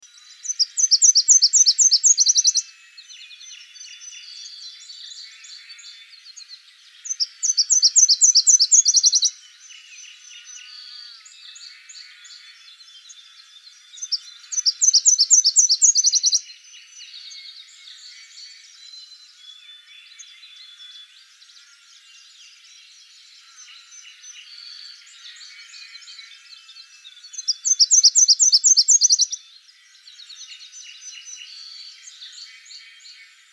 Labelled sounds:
Nashville Warbler (Leiothlypis ruficapilla)
- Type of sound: song
- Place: Stony River Road, Lake Co., Minnesota, United States
- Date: 2007-06-11 06:40